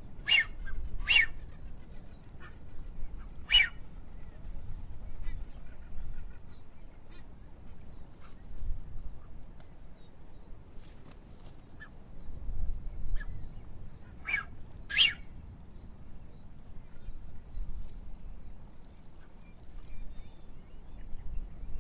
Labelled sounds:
Nazca Booby (Sula granti)
- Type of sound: call